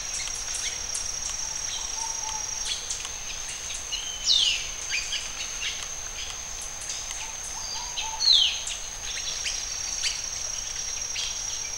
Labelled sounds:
White-winged Shrike-Tanager (Lanio versicolor)